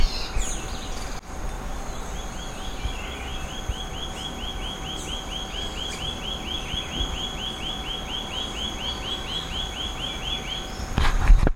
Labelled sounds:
Grey-chested Greenlet (Hylophilus semicinereus)
- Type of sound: song
- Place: Manaus, Amazonas, Brazil
- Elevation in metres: 130
- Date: 2014-03-05 08:00